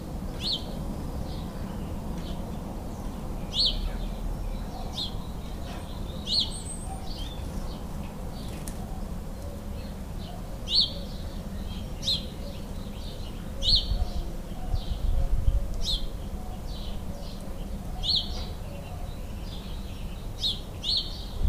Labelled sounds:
House Sparrow (Passer domesticus)
- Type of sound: call
- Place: Roosendaal, Roosendaal, Noord-Brabant, Netherlands
- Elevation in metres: 10
- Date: 2021-03-29 19:42